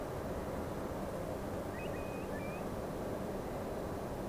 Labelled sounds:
Eurasian Curlew (Numenius arquata)
- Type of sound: call, flight call, nocturnal flight call
- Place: Lattes, Hérault, Occitanie, France
- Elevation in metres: 10
- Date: 2020-04-01 23:00
- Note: Is it a Eurasian curlew?